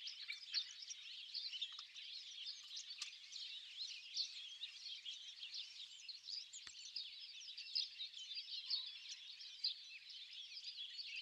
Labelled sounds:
Rustic Bunting (Emberiza rustica)
- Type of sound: subsong